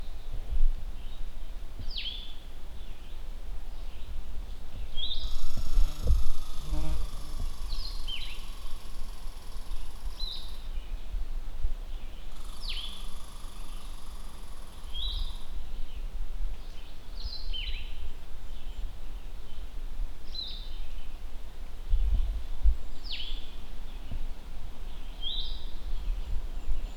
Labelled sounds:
Blue-headed Vireo (Vireo solitarius)
- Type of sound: song
- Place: Wentworth's Location (near Errol), Coos County, New Hampshire, United States
- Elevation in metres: 380
- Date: 2020-07-09 14:30
- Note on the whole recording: Bird not seen. Position not moving much. Singing from Spruces